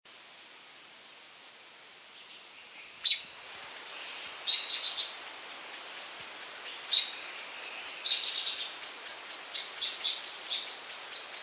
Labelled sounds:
Plain-winged Woodcreeper (Dendrocincla turdina)
- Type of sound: song
- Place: Rio Piavú, Camburi, São Sebastião, São Paulo, Brazil
- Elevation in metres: 25
- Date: 1999-11-01 6:51
- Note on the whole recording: DCB 289-6Ac